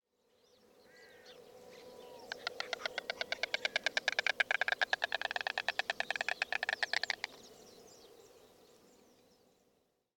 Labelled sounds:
White Stork (Ciconia ciconia)
- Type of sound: song
- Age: adult
- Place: Arrondissement de Jonzac (near Saint-Thomas-de-Conac), Charente-Maritime, Nouvelle-Aquitaine, France
- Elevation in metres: 0
- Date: 2023-04-29 14:34